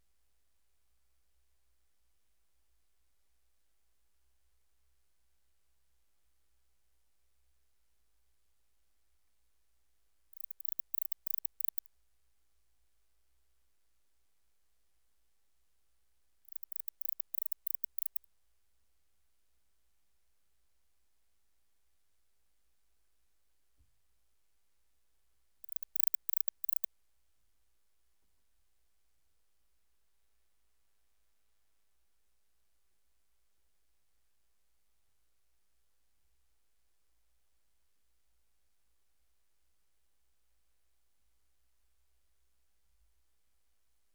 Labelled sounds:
Balkan Saw Bush-cricket (Barbitistes yersini)
- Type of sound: calling song